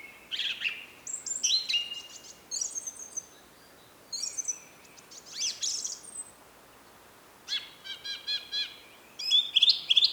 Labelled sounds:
Song Thrush (Turdus philomelos)
- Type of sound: song